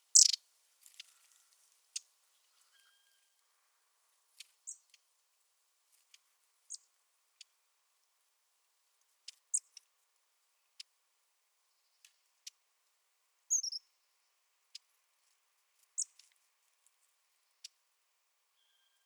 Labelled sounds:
Long-tailed Tit (Aegithalos caudatus)